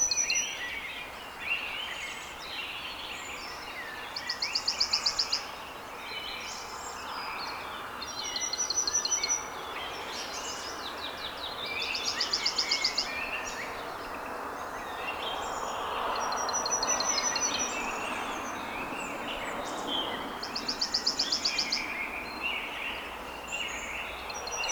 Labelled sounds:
Yellowhammer (Emberiza citrinella)
- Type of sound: song